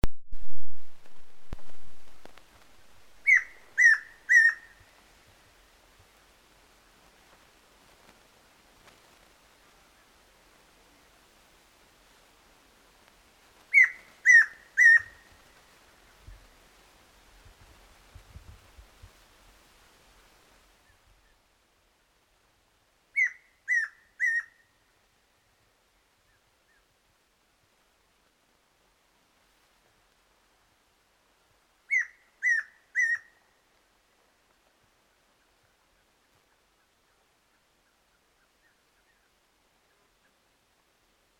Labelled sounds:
Tawny Antpitta (Grallaria quitensis)
- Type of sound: song
- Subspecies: quitensis
- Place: Reserva Yanacocha, Volcan Pichincha, Pichincha, Ecuador
- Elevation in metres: 3500
- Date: 2017-01-19 12:00
- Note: Natural recording. Bird singing from lowest branch in small tree